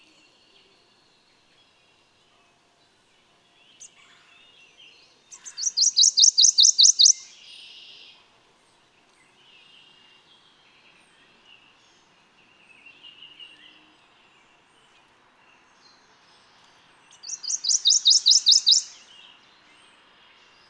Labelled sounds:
Prothonotary Warbler (Protonotaria citrea)